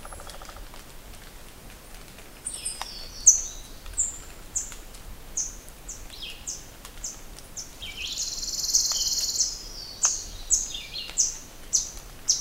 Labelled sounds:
Worm-eating Warbler (Helmitheros vermivorum)